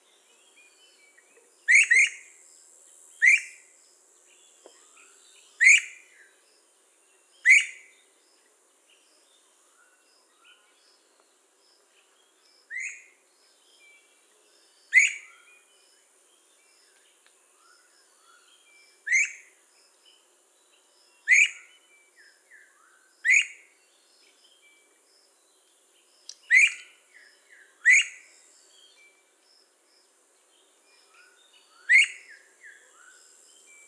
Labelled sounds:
Greater Necklaced Laughingthrush (Pterorhinus pectoralis)
- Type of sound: call
- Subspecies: picticollis
- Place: nr Ping Tun, Yan Yee Rd, Sai Kung, Hong Kong, China
- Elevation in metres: 140
- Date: 2021-05-07 08:00
- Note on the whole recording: One bird seen. Normalised, 8dB NR, 12dB HP 500Hz